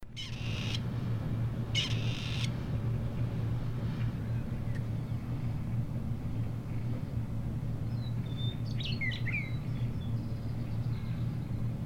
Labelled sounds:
Grey Partridge (Perdix perdix)
- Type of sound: call
- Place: Kevin Rim, Toole County, Montana, United States
- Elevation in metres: 1200
- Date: 2015-07-11 05:15